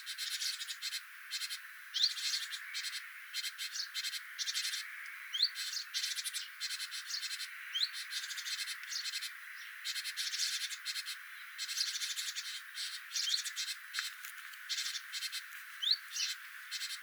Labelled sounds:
Great Tit (Parus major)
- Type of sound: alarm call